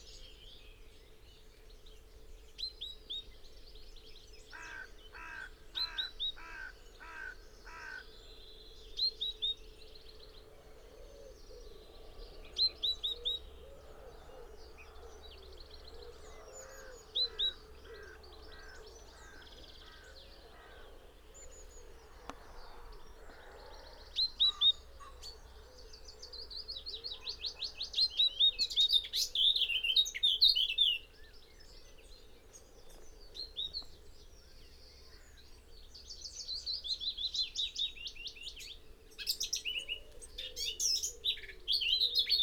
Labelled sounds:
Great Tit (Parus major)
- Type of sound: call
- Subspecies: newtoni
- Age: adult
- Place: Ryedale District (near West Lutton), North Yorkshire, England, United Kingdom
- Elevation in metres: 90
- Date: 0202-05-07 07:13